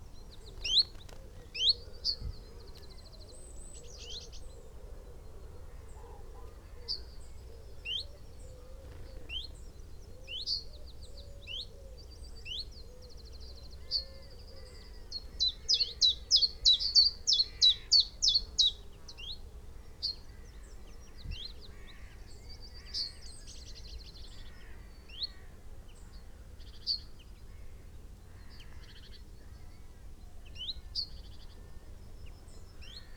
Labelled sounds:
Common Chiffchaff (Phylloscopus collybita)